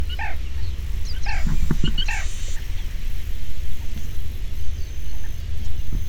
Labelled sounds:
Black Rail (Laterallus jamaicensis)
- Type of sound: song
- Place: Arari, Maranhão, Brazil
- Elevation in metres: 10
- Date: 2022-11-08 11:30
- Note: ID 100% certain; individual responded promptly to Merlin playback, recorded on the rice fields in Arari. Wind affected a little bit the quality of the recording